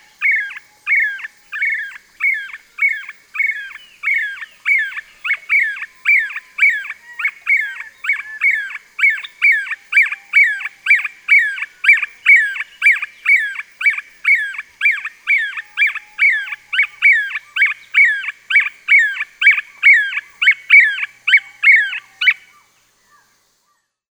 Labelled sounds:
White-fronted Nunbird (Monasa morphoeus)
- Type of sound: song